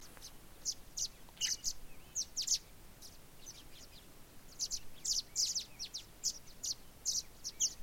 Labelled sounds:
Scaly-feathered Weaver (Sporopipes squamifrons)
- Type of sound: call
- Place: Kgalagadi Transfrontier Park, Northern Cape, South Africa
- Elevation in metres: 900
- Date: 2014-08-27 07:00